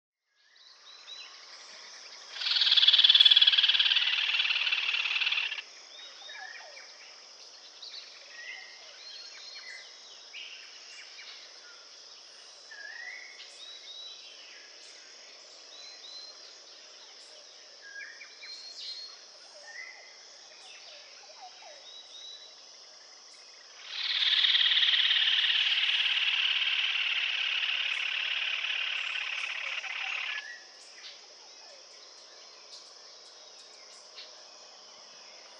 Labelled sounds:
White-throated Crake (Laterallus albigularis)
- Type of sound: song
- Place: Two tanks road, Chiriqui Grande, Panama
- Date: 2015-03-05 08:00